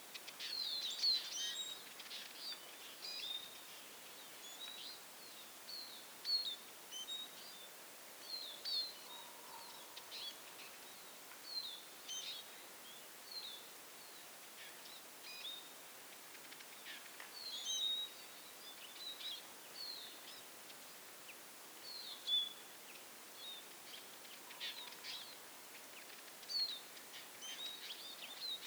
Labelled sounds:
Eurasian Siskin (Spinus spinus)